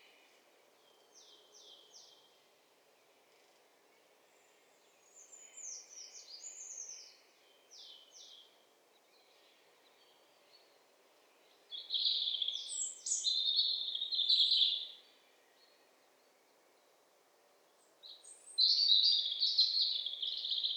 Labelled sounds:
Hazel Grouse (Tetrastes bonasia)
- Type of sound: song